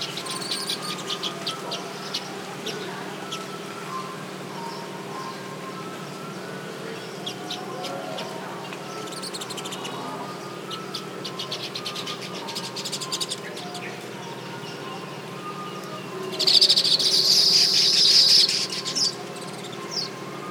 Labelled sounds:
Baya Weaver (Ploceus philippinus)
- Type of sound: song